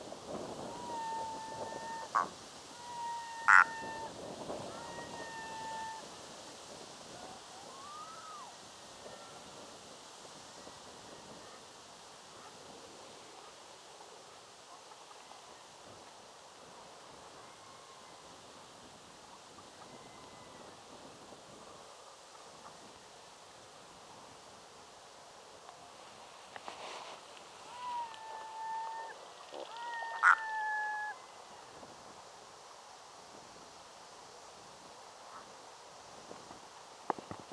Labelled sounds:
Red-throated Loon (Gavia stellata)